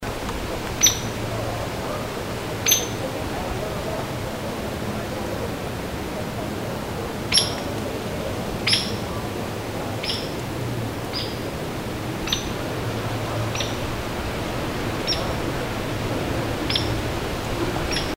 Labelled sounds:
Hairy Woodpecker (Leuconotopicus villosus)
- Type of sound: call
- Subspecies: audubonii
- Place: Foothills Parkway, Walland, Tennessee, United States
- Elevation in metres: 1300
- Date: 2011-10-02
- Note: Recorded from the fire tower coming to a vine for berries